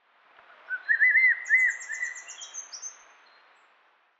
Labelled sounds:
Crested Serpent Eagle (Spilornis cheela)
- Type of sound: call
- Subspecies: burmanicus
- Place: Nahm Dong park, Ban Xiang, Luang Prabang, Laos
- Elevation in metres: 550
- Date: 2020-12-29 11:00